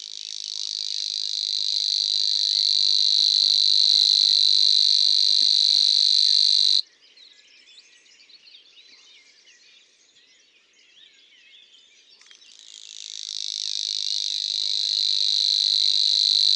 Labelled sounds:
Savi's Warbler (Locustella luscinioides)